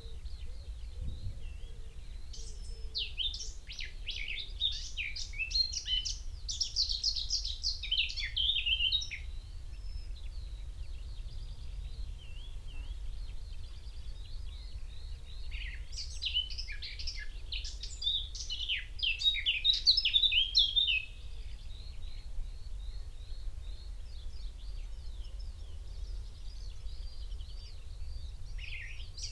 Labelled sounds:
Eurasian Blackcap (Sylvia atricapilla)
- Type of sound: song